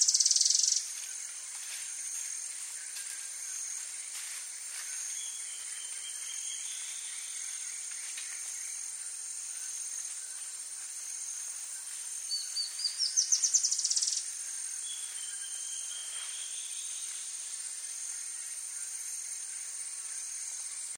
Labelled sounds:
Ash-winged Antwren (Euchrepomis spodioptila)
- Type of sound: song